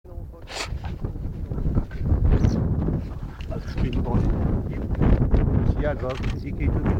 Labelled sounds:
Western Yellow Wagtail (Motacilla flava)
- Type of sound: flight call
- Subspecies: feldegg
- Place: Grenen, Skagen, Frederikshavn Municipality, North Denmark Region, Denmark
- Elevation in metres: 10
- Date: 2012-05-04 07:30